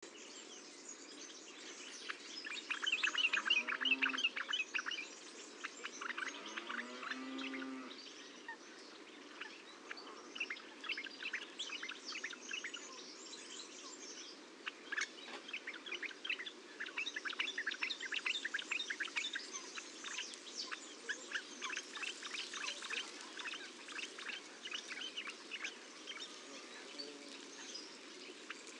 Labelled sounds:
Common Bulbul (Pycnonotus barbatus)
- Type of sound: song
- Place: Oued Massa, Morocco
- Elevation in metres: 20
- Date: 2000-03-02 18:00